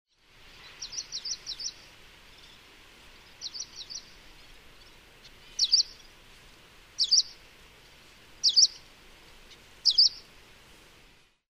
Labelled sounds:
Hume's Leaf Warbler (Phylloscopus humei)
- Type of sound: call
- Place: Jeti-Öguz area, Kyrgyzstan
- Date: 2023-05-20 15:30